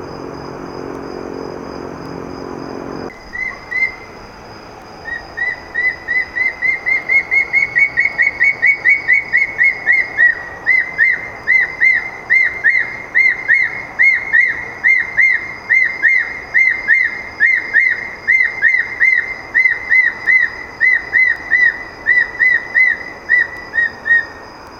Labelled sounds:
Spotted Thick-knee (Burhinus capensis)
- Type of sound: call